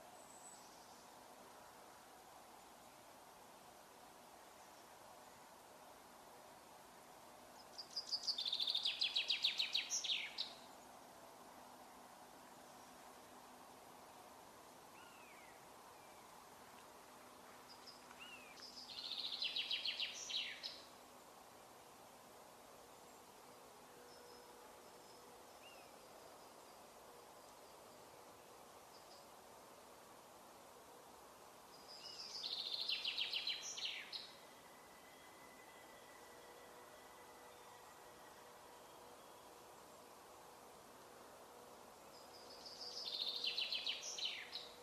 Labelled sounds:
Common Chaffinch (Fringilla coelebs)
- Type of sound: song